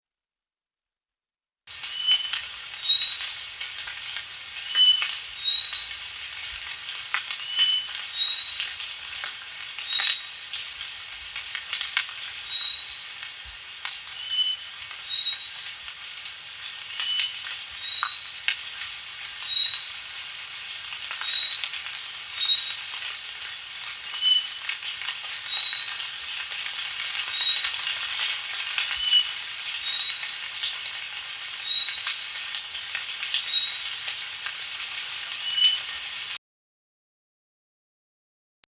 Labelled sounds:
Black-chinned Yuhina (Yuhina nigrimenta)
- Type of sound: song
- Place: Tam Dao, Vietnam